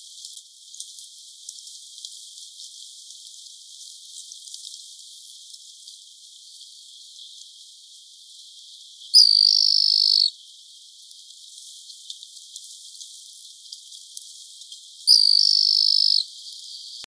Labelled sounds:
Slender-billed Inezia (Inezia tenuirostris)
- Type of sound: song